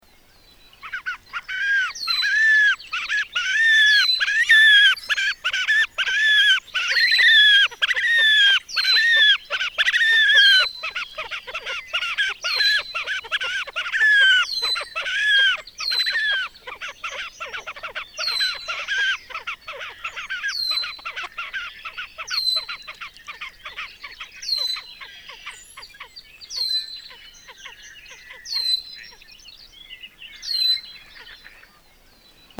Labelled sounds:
Horned Grebe (Podiceps auritus)
- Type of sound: call
- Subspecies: cornutus
- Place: Burke County prairie potholes, North Dakota, United States
- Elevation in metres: 750
- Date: 2012-06-08 10:45
- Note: calls from a pair of birds on a small prairie pothole on which they were the only members of their species present. I did not see a nest on the pothole, but they appeared to be territorial